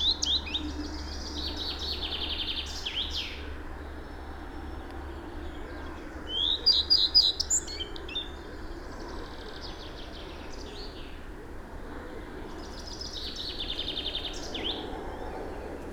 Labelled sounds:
Common Redstart (Phoenicurus phoenicurus)
- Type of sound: song